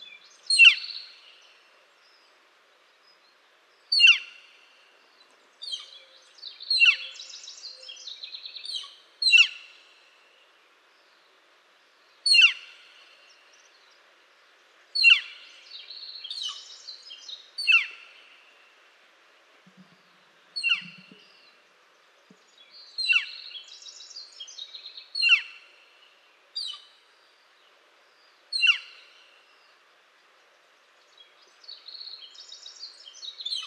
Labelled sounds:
Northern Flicker (Colaptes auratus)